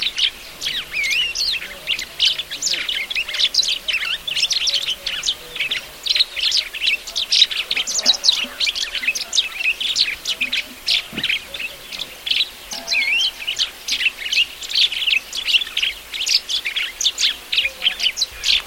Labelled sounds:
Yellow-throated Sparrow (Gymnoris xanthocollis)
- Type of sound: call, song
- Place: Siyana, Jalore, Rajasthan, India
- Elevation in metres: 180
- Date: 2016-01-17 08:30